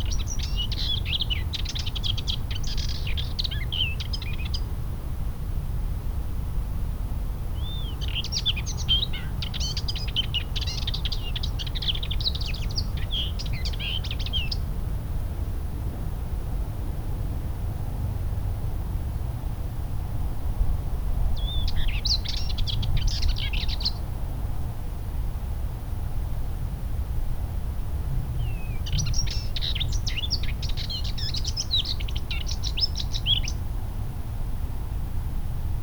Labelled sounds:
Eastern Subalpine Warbler (Curruca cantillans)
- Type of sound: song